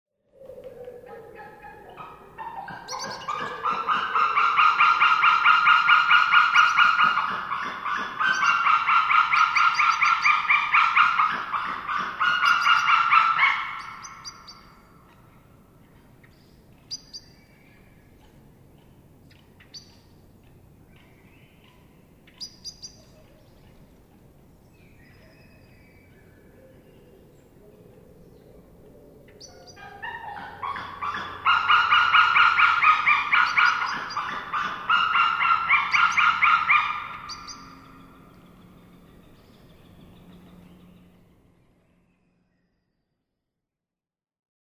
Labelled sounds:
White-tailed Eagle (Haliaeetus albicilla)
- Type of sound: wings
- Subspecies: albicilla
- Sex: female, male
- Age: adult
- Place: Gmina Leszno (near Leszno), Powiat warszawski zachodni, mazowieckie, Poland
- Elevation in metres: 90
- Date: 2020-03-22 10:00